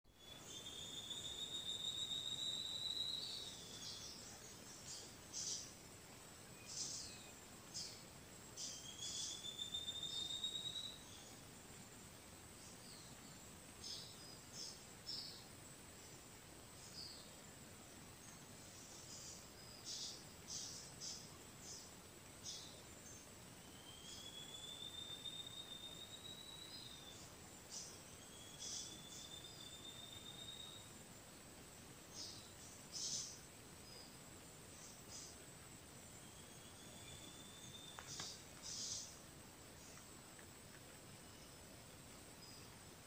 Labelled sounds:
Ocellated Antbird (Phaenostictus mcleannani)
- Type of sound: song
- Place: Tundo trail, Bahía Solano, Colombia
- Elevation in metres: 40
- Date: 2017-03-29 09:30